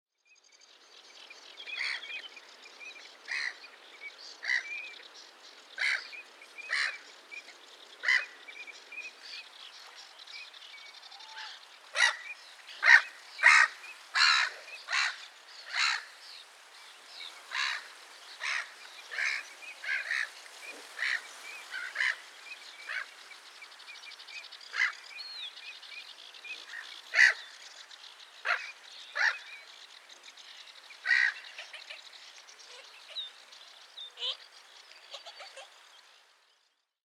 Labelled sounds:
Black-headed Gull (Chroicocephalus ridibundus)
- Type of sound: call
- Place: Sala Municipality, Västmanland County, Sweden
- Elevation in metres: 60
- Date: 2022-06-04 07:00